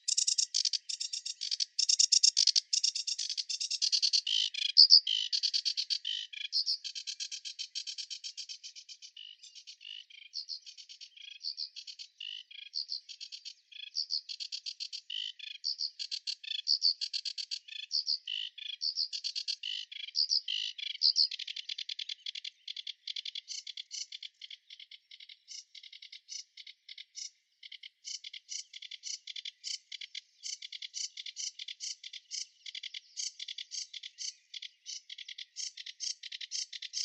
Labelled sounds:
Sedge Warbler (Acrocephalus schoenobaenus)